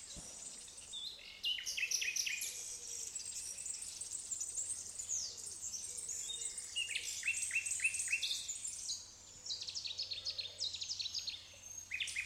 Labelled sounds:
Common Nightingale (Luscinia megarhynchos)
- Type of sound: song